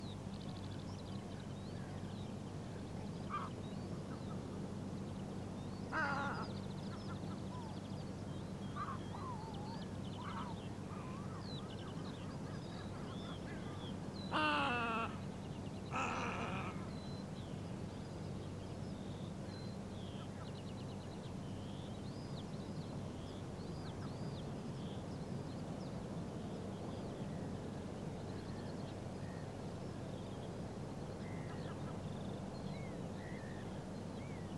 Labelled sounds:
Little Egret (Egretta garzetta)
- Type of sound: call
- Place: Ballyvoge, Cork, County Cork, Ireland
- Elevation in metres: 50
- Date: 2022-03-23 06:30